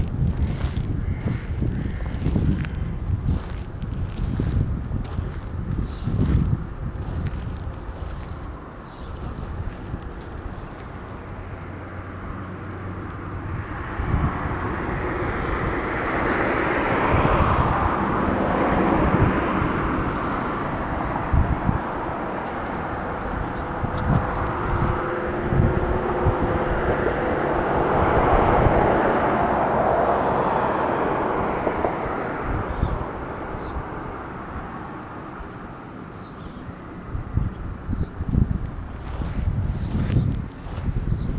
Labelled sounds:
Great Tit (Parus major)
- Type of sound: call
- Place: Noyabrsk, Gorod Noyabr'sk, Yamalo-Nenetskiy, Russian Federation
- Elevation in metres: 110
- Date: 2018-06-12 05:00